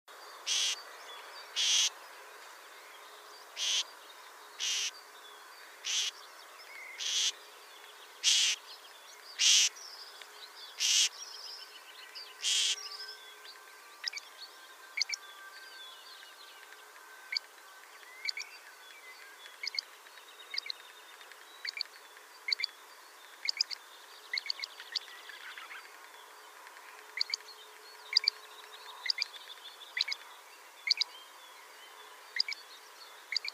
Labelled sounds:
Great Grey Shrike (Lanius excubitor)
- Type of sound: song
- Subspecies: excubitor
- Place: Tafelbergheide, Huizen, Netherlands
- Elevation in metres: 25
- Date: 2010-04-05 8:00